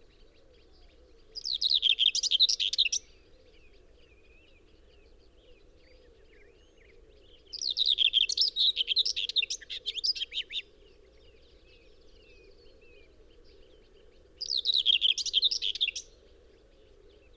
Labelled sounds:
Common Whitethroat (Curruca communis)